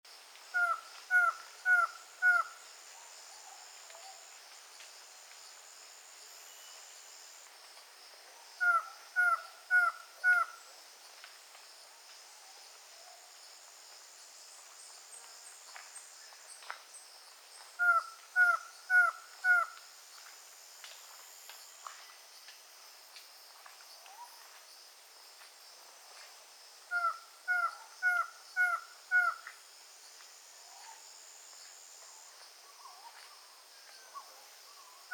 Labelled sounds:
White-shouldered Antshrike (Thamnophilus aethiops)
- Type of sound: song
- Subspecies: kapouni
- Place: below Sadiri Lodge, Bolivia
- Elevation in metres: 500
- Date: 2023-11-07 07:18